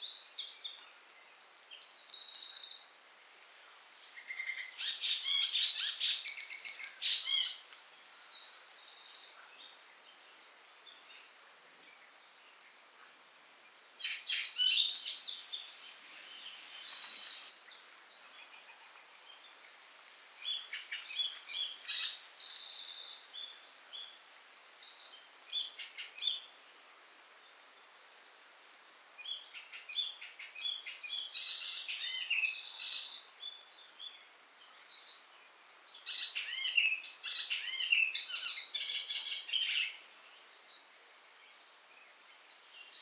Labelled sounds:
Icterine Warbler (Hippolais icterina)